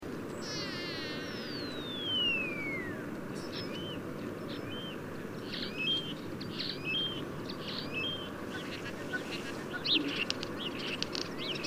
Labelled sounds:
Spotless Starling (Sturnus unicolor)
- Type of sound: song
- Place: Bellaguarda, Les Garrigues, Catalunya, Spain
- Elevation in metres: 650
- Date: 2016-01-02 18:48
- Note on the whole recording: Perched on a TV aerial, some impersonations: stone-curlew... Noisy background. Same bird as XC298030